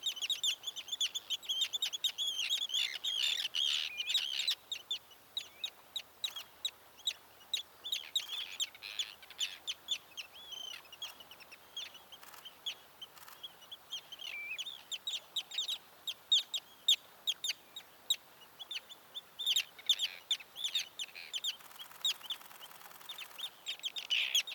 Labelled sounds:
Arctic Tern (Sterna paradisaea)